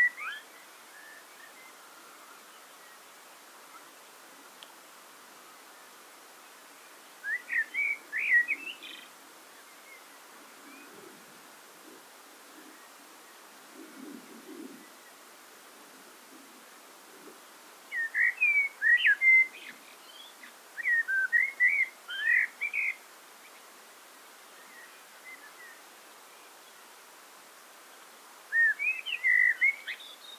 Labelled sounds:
Common Blackbird (Turdus merula)
- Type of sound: song